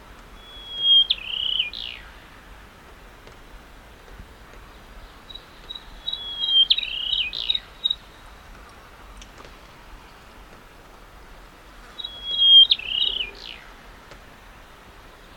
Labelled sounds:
African Rock Pipit (Anthus crenatus)
- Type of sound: song